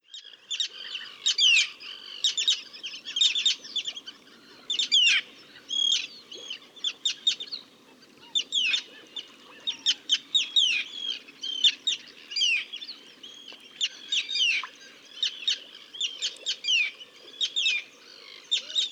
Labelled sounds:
Arctic Tern (Sterna paradisaea)
- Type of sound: call
- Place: Tullgarn, Hölö, Södermanland, Sweden
- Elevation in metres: 0
- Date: 2020-05-02 08:56